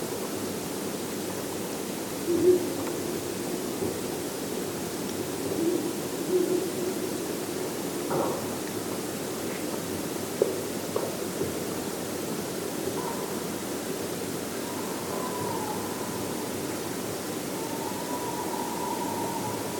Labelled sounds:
Tawny Owl (Strix aluco)
- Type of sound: song